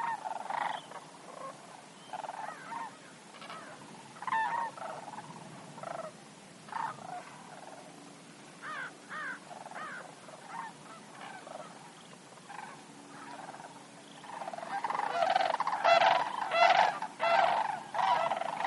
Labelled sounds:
Sandhill Crane (Antigone canadensis)
- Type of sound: call